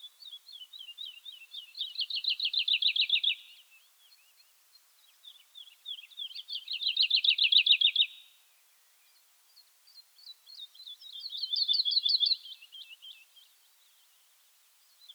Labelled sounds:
Woodlark (Lullula arborea)
- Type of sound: song